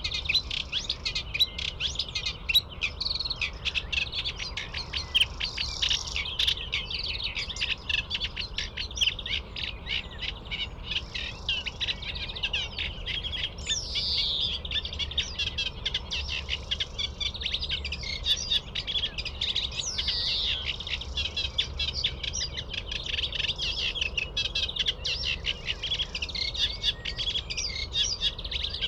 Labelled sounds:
Eurasian Reed Warbler (Acrocephalus scirpaceus)
- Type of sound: song